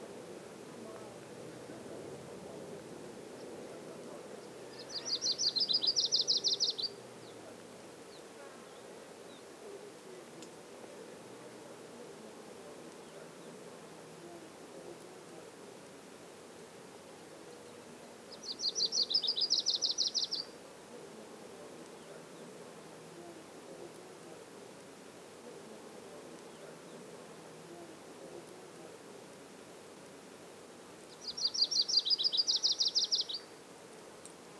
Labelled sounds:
Lucy's Warbler (Leiothlypis luciae)
- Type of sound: song
- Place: Grand Canyon Village, Coconino County, Arizona, United States
- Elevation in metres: 2200
- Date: 2017-05-11 09:32
- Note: recorder with olympus LS11